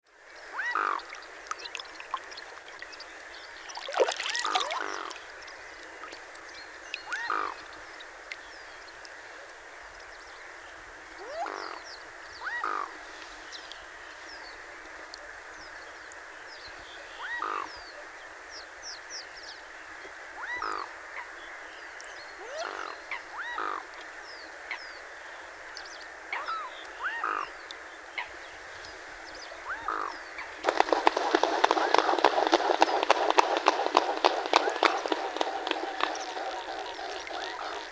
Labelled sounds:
Mute Swan (Cygnus olor)
- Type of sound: call, wingbeats
- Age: adult
- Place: Hornborgasjön, Västra Götalands län, Sweden
- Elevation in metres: 120